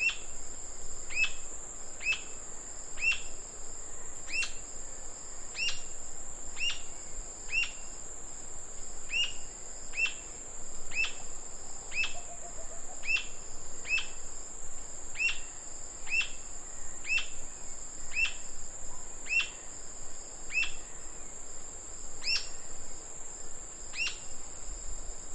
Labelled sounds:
Bluish-fronted Jacamar (Galbula cyanescens)
- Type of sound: call